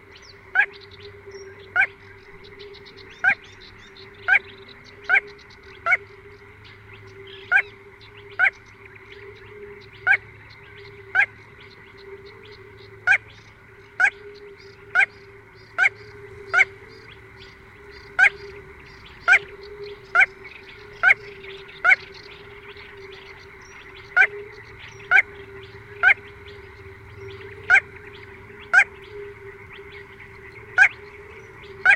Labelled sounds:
Little Crake (Zapornia parva)
- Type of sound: call